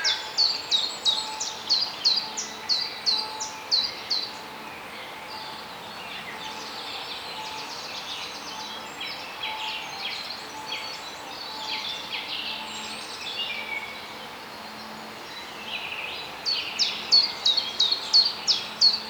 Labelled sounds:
Common Chiffchaff (Phylloscopus collybita)
- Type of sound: song